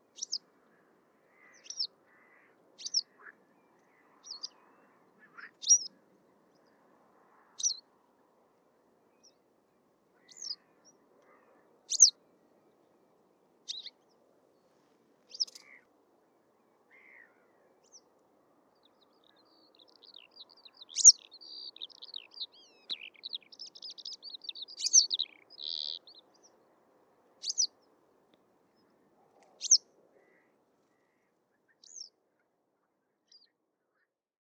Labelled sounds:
Western Yellow Wagtail (Motacilla flava)
- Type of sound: song